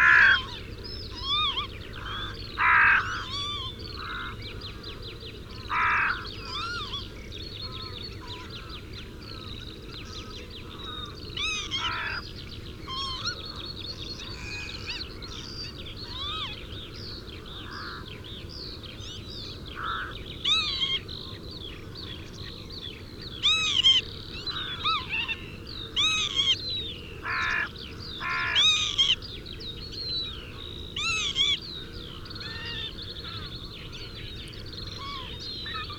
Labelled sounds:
Northern Lapwing (Vanellus vanellus)